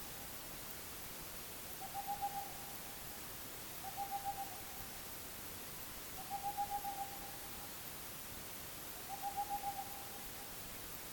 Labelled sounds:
Boreal Owl (Aegolius funereus)
- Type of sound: song